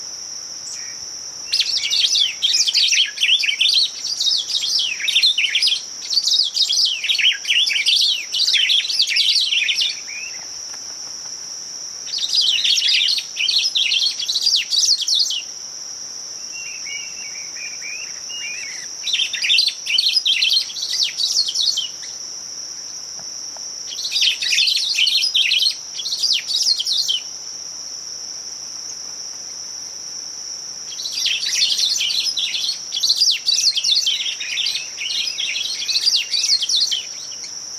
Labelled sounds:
Black-throated Saltator (Saltatricula atricollis)
- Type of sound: song
- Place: Belo Vale, Minas Gerais, Brazil
- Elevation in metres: 800
- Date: 2013-04-24 07:30